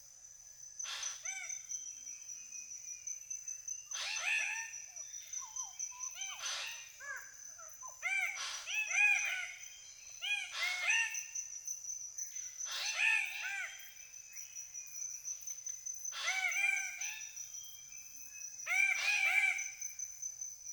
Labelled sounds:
Red Bird-of-paradise (Paradisaea rubra)
- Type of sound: song